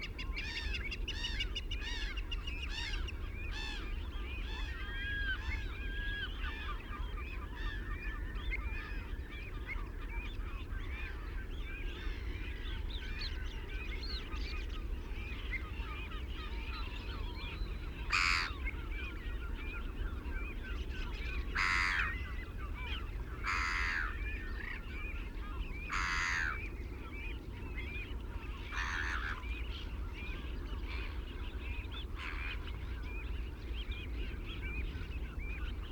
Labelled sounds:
Black-headed Gull (Chroicocephalus ridibundus)
- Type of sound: call